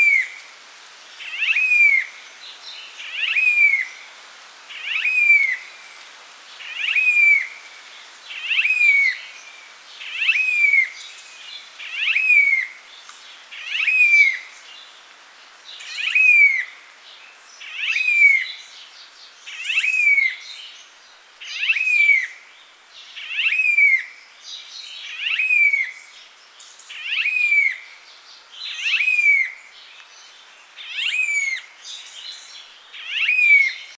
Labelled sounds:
Chestnut-sided Shrike-Vireo (Vireolanius melitophrys)